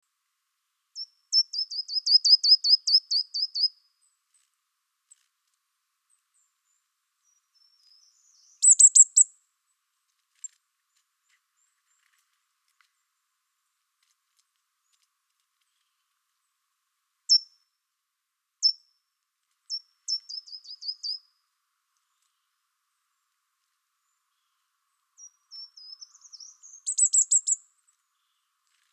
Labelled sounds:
Short-toed Treecreeper (Certhia brachydactyla)
- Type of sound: call, nuptial calls ?
- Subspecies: brachydactyla
- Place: Forêt de Fontainebleau (near Fontainebleau), Seine-et-Marne, Île-de-France, France
- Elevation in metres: 140
- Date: 2016-02-25 12:30
- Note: Classical calls, faint song from another bird, far away, and original calls also by the focused bird, perhaps nuptial call, at 0:08 and 0:26. They are twice a response to the singer who is far away